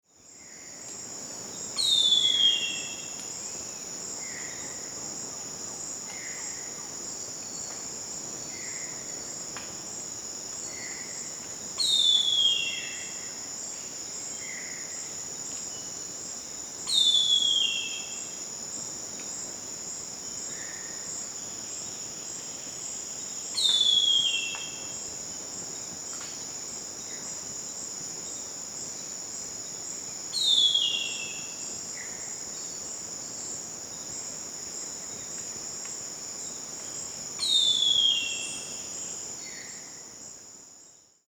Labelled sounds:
Black-faced Hawk (Leucopternis melanops)
- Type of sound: call
- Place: Roura, crique Nancibo, French Guiana
- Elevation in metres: 40
- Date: 2011-10-20
- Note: in open riparian habitat but the deep rainforest was very close !